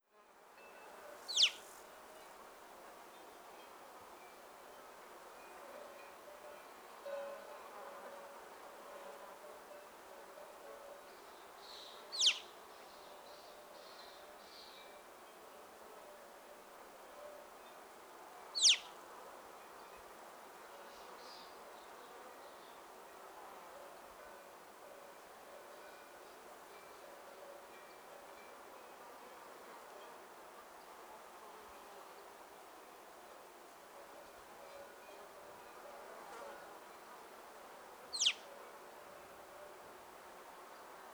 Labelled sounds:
Alpine Chough (Pyrrhocorax graculus)
- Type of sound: seconds
- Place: Montaña Central (near El Campo), Asturias, Principado de Asturias 1700 call, Nestling calls at, Spain
- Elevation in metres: 12
- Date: 2023-07-30 16:00